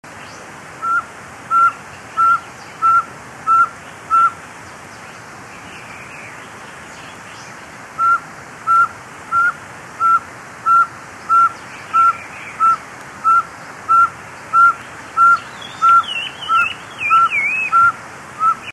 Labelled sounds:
Yungas Pygmy Owl (Glaucidium bolivianum)
- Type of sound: song
- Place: Cochabamba: 1 km S Saila Pata, Ayopaya range, Bolivia
- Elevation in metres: 2550
- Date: 1997-10-18 6:30
- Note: After playback. At 2600 m. Ref: NK CLXVA 159-179